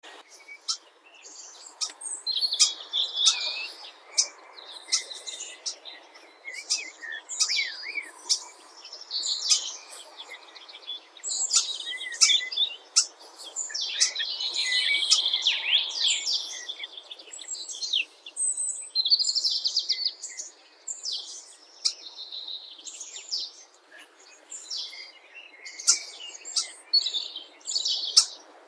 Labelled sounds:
Common Starling (Sturnus vulgaris)
- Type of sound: call
- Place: Bobingen / Schwettinger -in Bayern, Germany
- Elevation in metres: 516
- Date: 2018-05-13